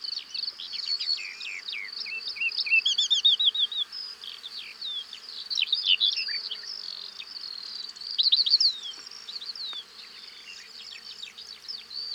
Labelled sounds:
Black-headed Bunting (Emberiza melanocephala)
- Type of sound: alarm call, call, song
- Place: Arrondissement de Forcalquier (near Brunet), Alpes-de-Haute-Provence, Provence-Alpes-Côte d'Azur, France
- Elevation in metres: 650
- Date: 2023-06-04 09:00